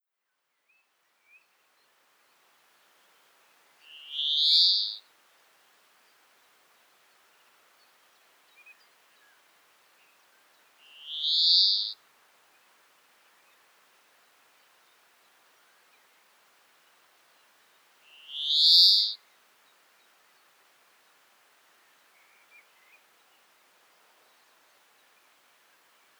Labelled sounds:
European Greenfinch (Chloris chloris)
- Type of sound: song
- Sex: male
- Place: Järveküla, Tarvastu Parish, Viljandi County, Estonia
- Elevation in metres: 50
- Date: 2021-06-24 10:00